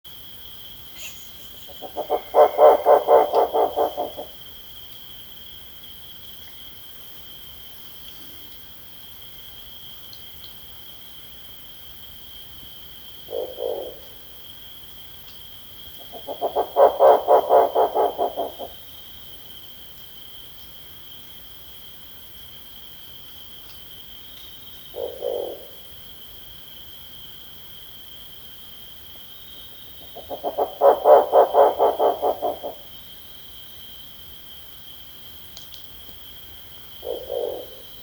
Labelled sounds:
Rusty-barred Owl (Strix hylophila)
- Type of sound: duet
- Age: adult
- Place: Parque Nacional Iguazú (Ruta 101), Argentina
- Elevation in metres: 240
- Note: Selva secundaria de Guatambú y Laurel. Cercano a Arroyo y con abundante Takuaral de Yatevó en sus márgenes